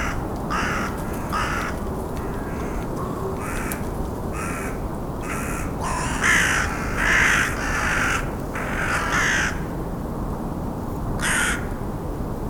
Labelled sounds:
Hooded Crow (Corvus cornix)